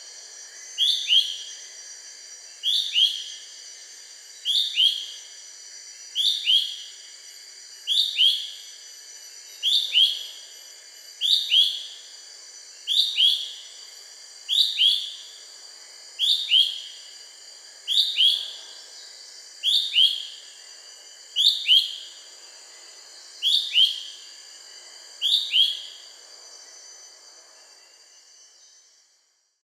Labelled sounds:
Malaysian Hawk-Cuckoo (Hierococcyx fugax)
- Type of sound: song